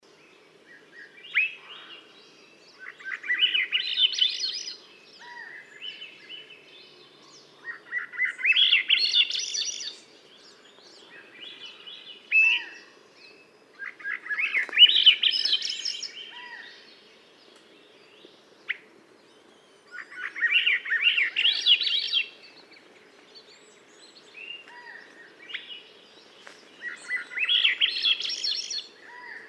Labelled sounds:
Swainson's Thrush (Catharus ustulatus)
- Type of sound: call, song
- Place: Point Reyes Station, Marin County, California, United States
- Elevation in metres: 30
- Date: 2019-06-21 06:58
- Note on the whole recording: Includes 3 different types of call notes: first "wheet" call at 1 sec; a "wee-churr" (using Pieplow 2019 term) at 12 sec and 1;06; and the first "Pwut" (Pieplow term but most call this a "whit" or "wit"